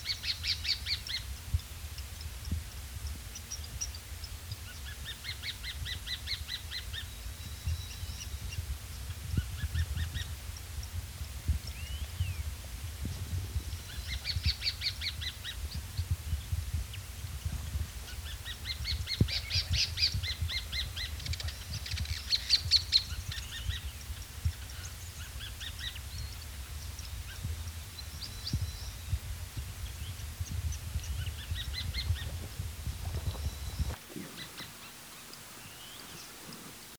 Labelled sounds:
Streak-fronted Thornbird (Phacellodomus striaticeps)